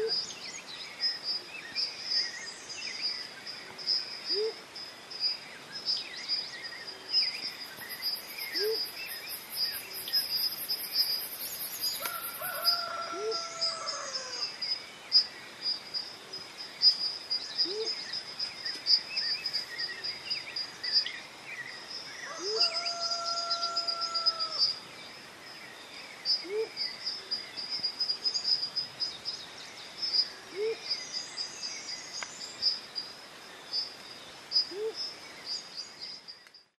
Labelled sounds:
Whooping Motmot (Momotus subrufescens)
- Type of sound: song